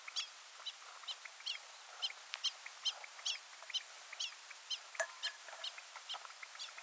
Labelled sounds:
Black-bellied Whistling Duck (Dendrocygna autumnalis)
- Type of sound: call
- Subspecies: fulgens
- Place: Privanzas Los Mochis Ahome, Sinaloa, Mexico
- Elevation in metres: 10
- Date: 2019-08-05 10:00
- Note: grabado con celular moto g5 y RecforgeII